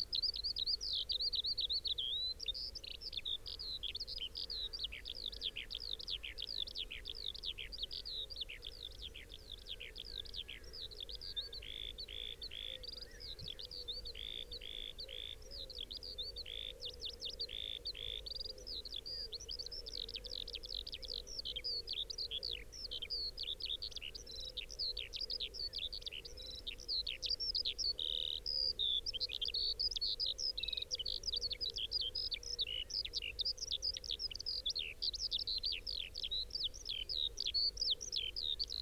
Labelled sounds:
Eurasian Skylark (Alauda arvensis)
- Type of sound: song